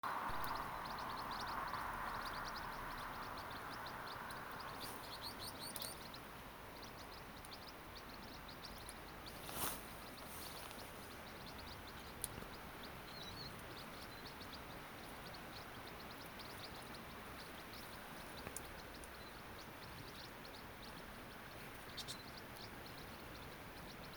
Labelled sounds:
Vinous-throated Parrotbill (Sinosuthora webbiana)
- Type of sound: call
- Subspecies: bulomacha
- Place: Siyuan Caiyuan, Taichung City, Taiwan
- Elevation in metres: 1900
- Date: 2020-12-20 07:06